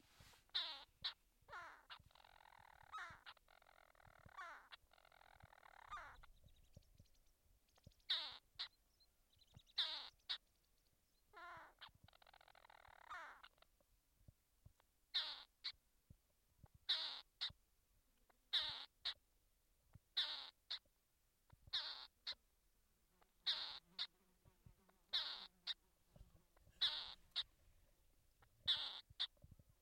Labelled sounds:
European Storm Petrel (Hydrobates pelagicus)
- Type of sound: call, song
- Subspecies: pelagicus
- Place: Skokholm Island, Pembrokeshire, United Kingdom
- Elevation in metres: 30
- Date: 2015-07-05 12:53
- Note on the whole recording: A series of 'm-ter-chick' calls and some purring from a bird in burrow G11, a chamber inside a stone wall. Calling induced by playing a short burst of purr calls from another bird. The purring from this individual indicates it is male. First of four recordings of this individual. One modification made to the recording: the removal of noisy portions at the start and end, so the remaining calls are not the full sequence. Length of gaps between calls not altered. Original WAV files available on request